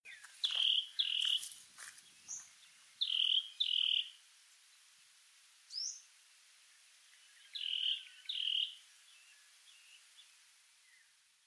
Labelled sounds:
Dark-necked Tailorbird (Orthotomus atrogularis)
- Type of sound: song
- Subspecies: nitidus
- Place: Bang Phra reservoir, Chon Buri, Thailand
- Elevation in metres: 30
- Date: 2016-05-22 15:00